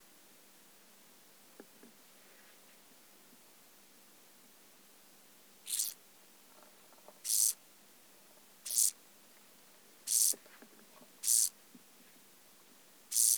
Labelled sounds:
Field Grasshopper (Chorthippus brunneus)
- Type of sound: calling song
- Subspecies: brunneus
- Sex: male
- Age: adult
- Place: Ticino, über Bosco/Gurin, Switzerland
- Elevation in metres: 1500
- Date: 1991-09-24
- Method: studio recording